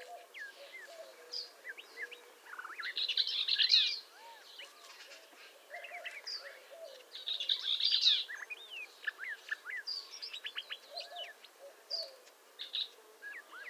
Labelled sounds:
Curve-billed Thrasher (Toxostoma curvirostre)